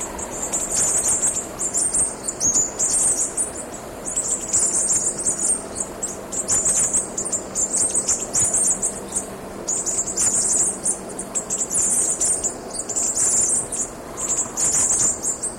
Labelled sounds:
Plum-faced Lorikeet (Oreopsittacus arfaki)
- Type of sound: song